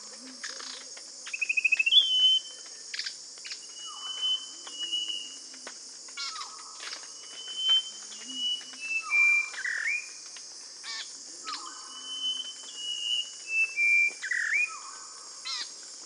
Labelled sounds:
Rusty Mouse-warbler (Origma murina)
- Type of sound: song